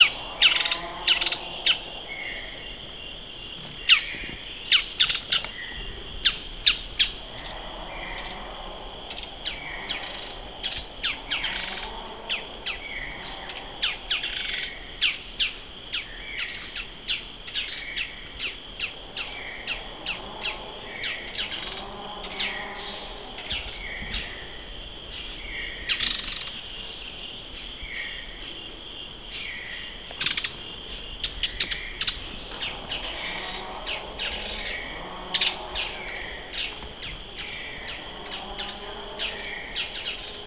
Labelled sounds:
Coraya Wren (Pheugopedius coraya)
- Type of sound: call
- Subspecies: coraya
- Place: Ramal Pau de Rosa, Manaus, Amazonas, Brazil
- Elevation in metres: 90
- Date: 2020-02-29 09:30